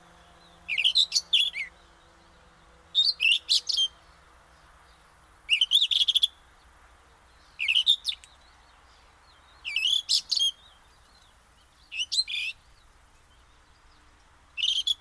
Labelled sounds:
Rufous-tailed Scrub Robin (Cercotrichas galactotes)
- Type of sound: song